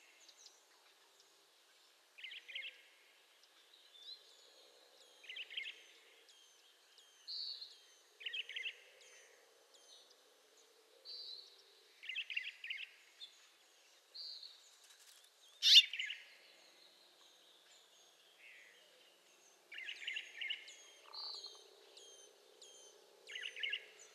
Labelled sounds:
Crissal Thrasher (Toxostoma crissale)
- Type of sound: call